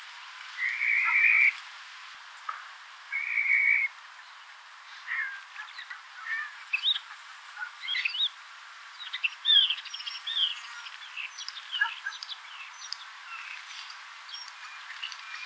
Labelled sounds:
Common Starling (Sturnus vulgaris)
- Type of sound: song
- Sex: male
- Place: Orbetello, Provincia di Grosseto, Toscana, Italy
- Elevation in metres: 10
- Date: 2013-01-31 15:00